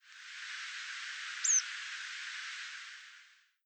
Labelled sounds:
Red-throated Pipit (Anthus cervinus)
- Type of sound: flight call
- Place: Westkapelle, Veere, Zeeland, Netherlands
- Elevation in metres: 0
- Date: 2017-09-28 10:00